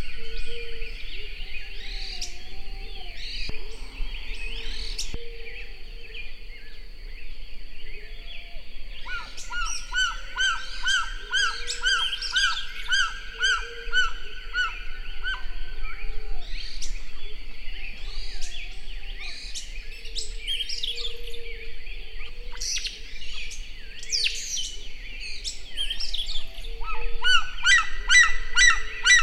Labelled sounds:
White-winged Guan (Penelope albipennis)